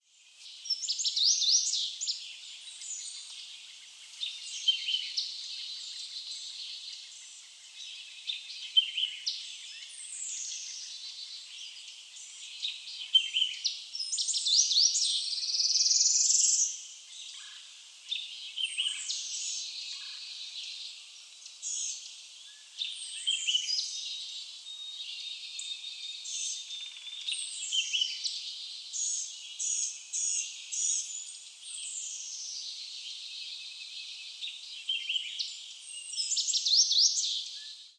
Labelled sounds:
Indigo Bunting (Passerina cyanea)
- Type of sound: song
- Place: Kingston Springs, Cheatham County, Tennessee, United States
- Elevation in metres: 170
- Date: 2015-05-07 07:00
- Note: Bird in question sings three times in recording- at the very beginning, middle, and end. Middle song overlaps a Northern Parula song. Bird was heard singing only this song. It would sing this with no variation, at approx 15-20 seconds apart. Location was along a river bank among brush